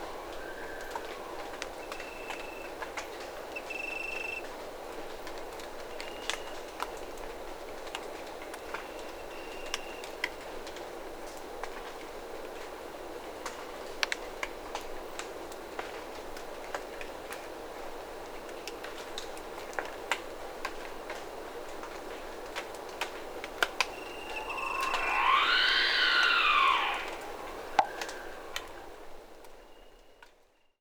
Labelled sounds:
Wattled Guan (Aburria aburri)
- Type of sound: song